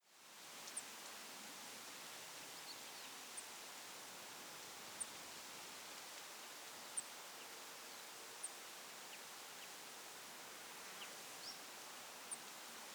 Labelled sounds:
Rock Bunting (Emberiza cia)
- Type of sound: call
- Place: Neussargues en Pinatelle, Cantal, Auvergne-Rhône-Alpes, France
- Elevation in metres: 850
- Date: 2017-10-15 14:00